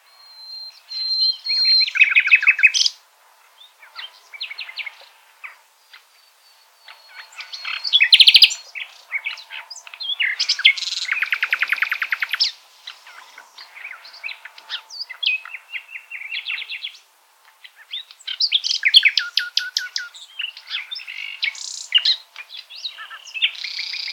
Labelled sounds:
Common Nightingale (Luscinia megarhynchos)
- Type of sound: song
- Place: Meynes, Gard, Occitanie, France
- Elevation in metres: 70
- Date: 2017-04-12 20:00